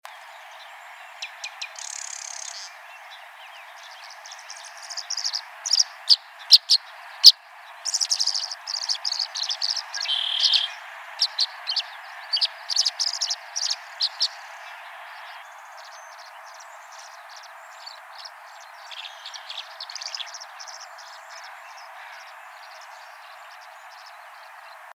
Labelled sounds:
Tree Swallow (Tachycineta bicolor)
- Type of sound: alarm call
- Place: Juanita Bay Park, King County, WA, United States
- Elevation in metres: 4
- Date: 2009-04-18 9:00
- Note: Alarm call followed by song